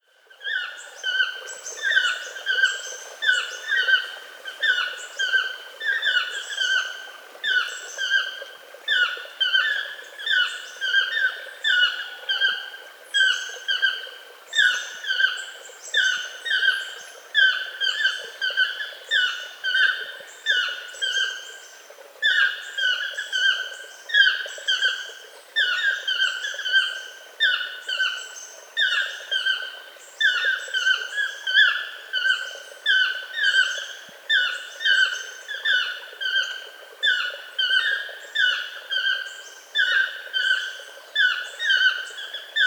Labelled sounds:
Yellow-throated Toucan (Ramphastos ambiguus)
- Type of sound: song
- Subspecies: abbreviatus
- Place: Manaure Balcón Del César, César, Colombia
- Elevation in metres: 1700
- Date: 2018-12-09 16:30